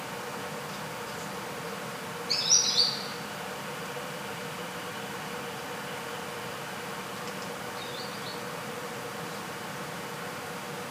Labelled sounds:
Green Sandpiper (Tringa ochropus)
- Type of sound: nocturnal flight call
- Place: Montpellier, Hérault, Occitanie, France
- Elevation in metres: 40
- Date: 2023-08-17 04:17